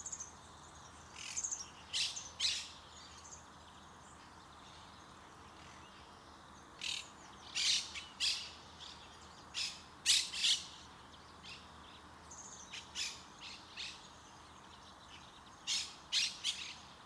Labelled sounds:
Monk Parakeet (Myiopsitta monachus)
- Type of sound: call